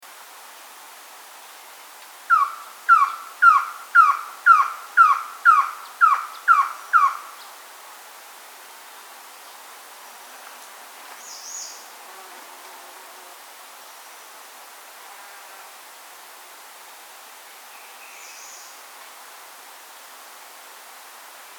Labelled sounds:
Red-headed Trogon (Harpactes erythrocephalus)
- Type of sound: song
- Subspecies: yamakanensis
- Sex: female
- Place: near Jianning Sanming, Fujian China, China
- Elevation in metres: 900
- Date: 2016-05-12 10:05
- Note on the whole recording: Possibly a young male, but in female plumage